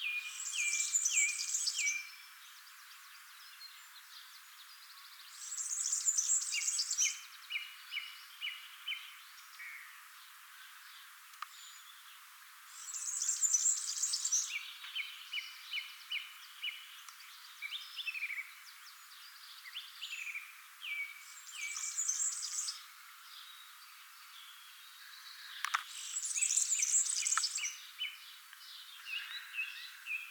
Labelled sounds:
European Serin (Serinus serinus)
- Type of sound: song